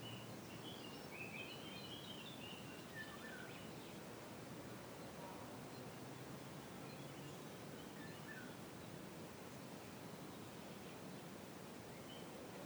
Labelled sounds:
Eurasian Blackcap (Sylvia atricapilla)